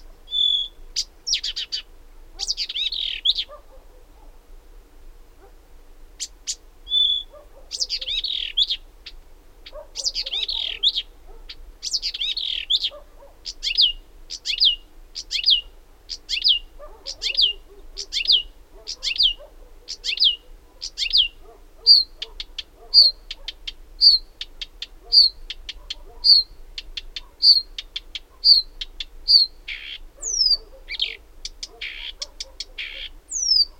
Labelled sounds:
Blyth's Reed Warbler (Acrocephalus dumetorum)
- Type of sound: song